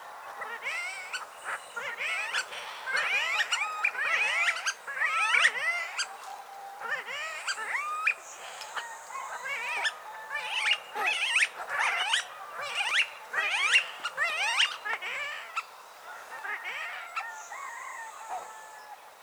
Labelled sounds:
Smooth-billed Ani (Crotophaga ani)
- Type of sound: call, morning chorus
- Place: Cabo Rojo, Llanos Costa, Cabo Rojo, Puerto Rico
- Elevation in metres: 10
- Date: 2012-10-01 06:30
- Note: The ahnee chorus is a string of vocalizations produced by groups before leaving their communal roost in the morning. The chorus typically begins with a repeated ahnee call from one individual and continues as the other group members join in with overlapping ahnees. The ahnee chorus may also contain grunt, whine and hoot calls. Ani groups often chorus several times before leaving the roost, and chorusing bouts can vary in duration and in the number of call types made, but we do not know whether differences in bout duration or structure are biologically meaningful. The average chorus duration measured in this study was 6.9 - 27 s. This call has also been referred to as the 'get up' call (Davis, 1940, Auk, 57). File description: Example of a later bout of ahnee chorusing from the same recording as S15 containing whines, grunts, ahnees, and hoots